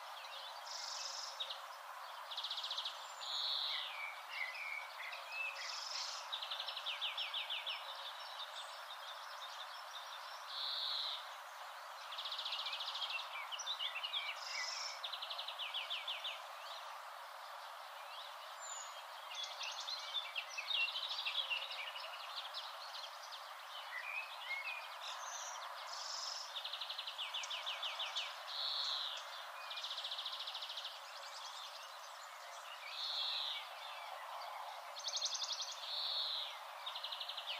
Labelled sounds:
Western Bonelli's Warbler (Phylloscopus bonelli)